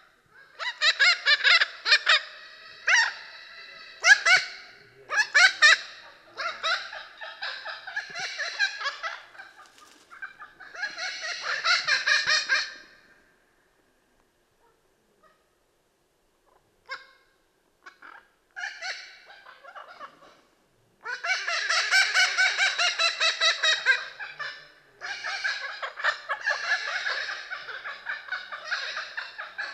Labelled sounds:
Thick-billed Parrot (Rhynchopsitta pachyrhyncha)
- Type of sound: call